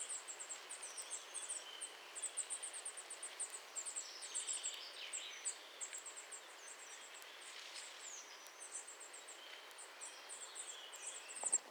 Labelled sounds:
Goldcrest (Regulus regulus)
- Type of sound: begging call